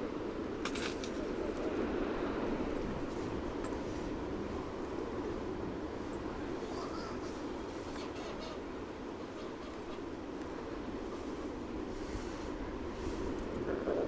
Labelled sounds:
Short-tailed Shearwater (Ardenna tenuirostris)
- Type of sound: call